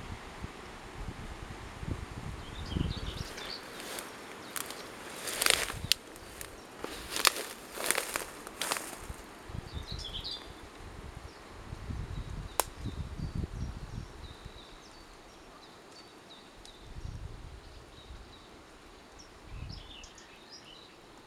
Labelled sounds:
Common Whitethroat (Curruca communis)
- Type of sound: song